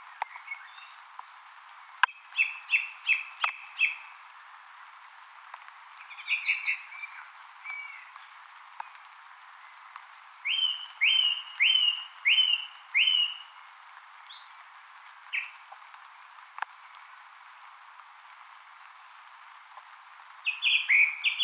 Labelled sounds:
Song Thrush (Turdus philomelos)
- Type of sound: song